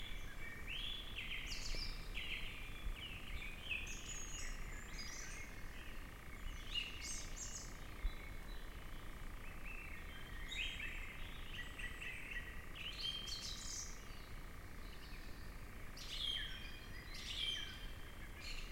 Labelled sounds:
European Nightjar (Caprimulgus europaeus)
- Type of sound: song
- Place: Salmenkallio, Helsinki, Uusimaa, Finland
- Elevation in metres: 20
- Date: 2016-06-02 02:30